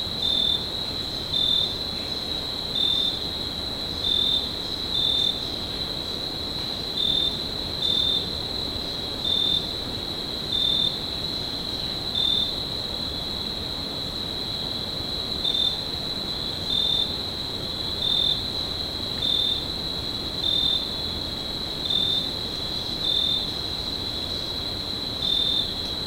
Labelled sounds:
Wattled Guan (Aburria aburri)
- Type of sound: song